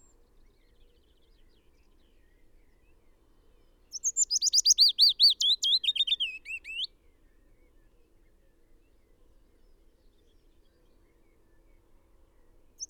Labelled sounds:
Willow Warbler (Phylloscopus trochilus)
- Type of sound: song